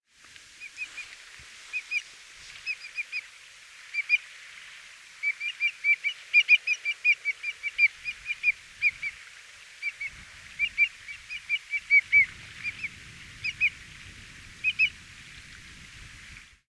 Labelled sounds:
Greater Yellowlegs (Tringa melanoleuca)
- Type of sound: call
- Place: Pomacocha Lake, Junín, Peru
- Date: 2008-08-08 12:00
- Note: ID certainty 100%. (Archiv. tape 539 side A track 85 seq. B)